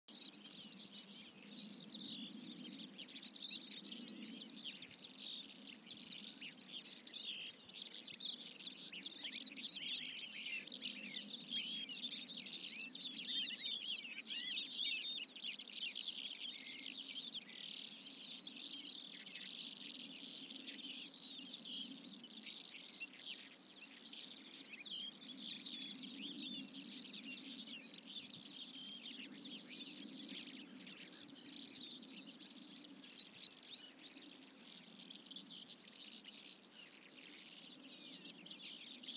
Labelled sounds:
Calandra Lark (Melanocorypha calandra)
- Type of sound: song
- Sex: male
- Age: adult
- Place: Ortaova, Merzifon, Amasya, Turkey
- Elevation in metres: 550
- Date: 2021-04-16 13:00